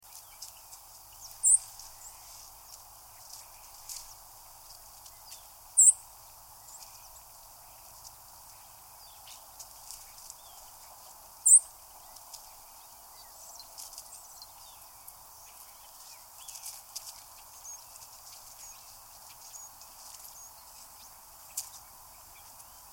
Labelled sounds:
Red Fox Sparrow (Passerella iliaca)
- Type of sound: flight call
- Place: Lower Moreland (near Huntingdon Valley), Montgomery, Pennsylvania, United States
- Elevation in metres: 40
- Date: 2012-11-18 07:30